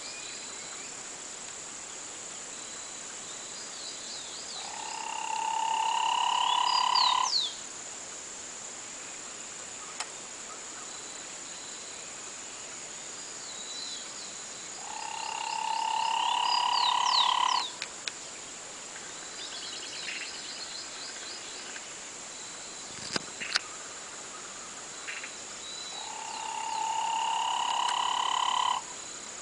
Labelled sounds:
White-breasted Tapaculo (Eleoscytalopus indigoticus)
- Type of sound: song